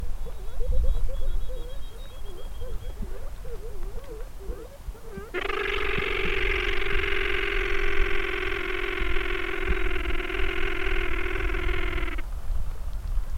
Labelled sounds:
Spotless Crake (Zapornia tabuensis)
- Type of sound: call
- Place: nr Lake Habbema, Snow Mountains, Papua, Indonesia
- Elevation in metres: 2800
- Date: 2017-10-12